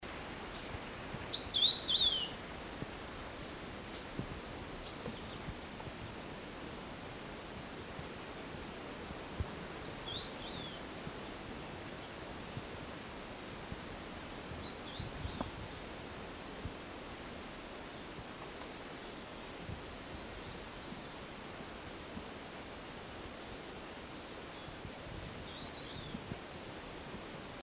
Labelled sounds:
Grey-throated Chat (Granatellus sallaei)
- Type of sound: song
- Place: Rio Bravo Research Area, Orange Walk Dist., Belize
- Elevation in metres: 100
- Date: 1994-02-17
- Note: Natural song from female-plumaged bird (1st year male?), song whispered after delivery of first song